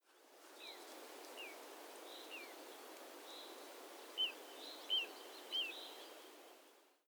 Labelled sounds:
Little Ringed Plover (Charadrius dubius)
- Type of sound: call
- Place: Gmina Wyry (near Wyry), Powiat mikołowski, śląskie, Poland
- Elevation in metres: 260
- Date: 2020-05-07 17:48